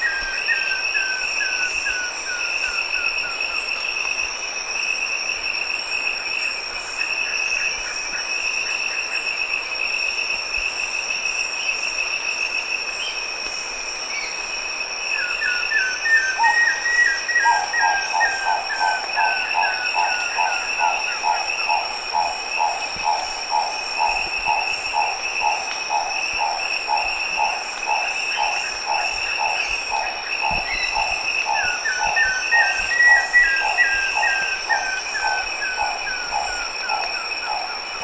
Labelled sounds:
Chocolate-backed Kingfisher (Halcyon badia)
- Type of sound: song